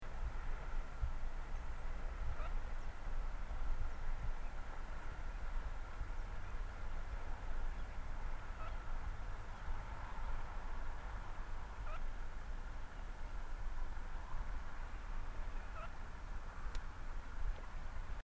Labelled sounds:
Eurasian Teal (Anas crecca)
- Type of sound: call
- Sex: female
- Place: Clumlie Junction (North-bound) (near Dunrossness), Shetland Islands, Scotland, United Kingdom
- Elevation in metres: 0
- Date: 2019-12-24 10:30
- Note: Calls from female on water